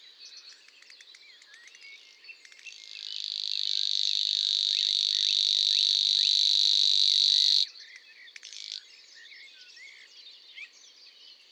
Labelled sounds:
Savi's Warbler (Locustella luscinioides)
- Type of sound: call, song
- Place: Gif-sur-Yvette, Essonne, Île-de-France, France
- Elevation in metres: 70
- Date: 2020-05-30 04:00